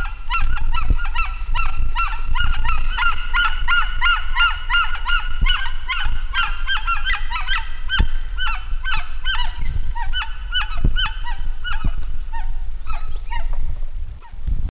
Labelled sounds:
White-winged Guan (Penelope albipennis)
- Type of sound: call